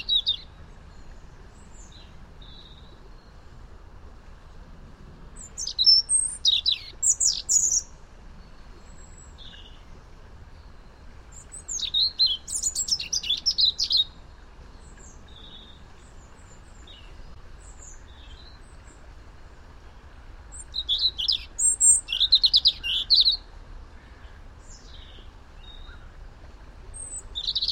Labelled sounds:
European Robin (Erithacus rubecula)
- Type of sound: song